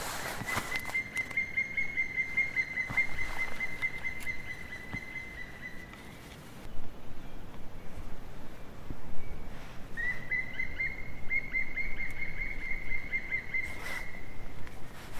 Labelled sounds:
Black Woodpecker (Dryocopus martius)
- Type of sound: call
- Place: Region Hannover (near Uetze), Niedersachsen, Germany
- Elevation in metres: 60
- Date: 2021-05-02 19:50
- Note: Olympus LS-P2 - recording not modified. At the edge of dense forest